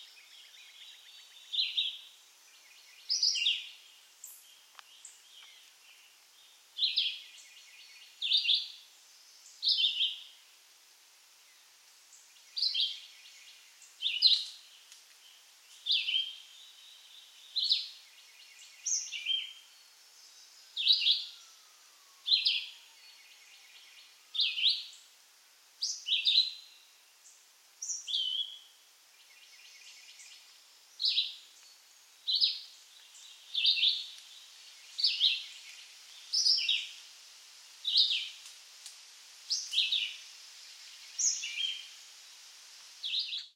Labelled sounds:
Red-eyed Vireo (Vireo olivaceus)
- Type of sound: song